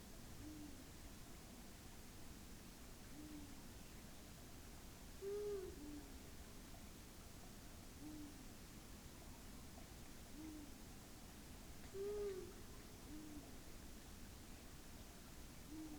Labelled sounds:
Long-eared Owl (Asio otus)